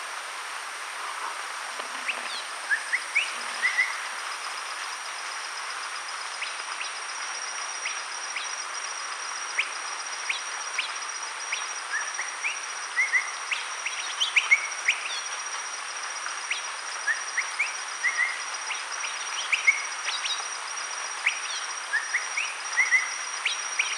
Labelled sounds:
Philippine Fairy-bluebird (Irena cyanogastra)
- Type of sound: song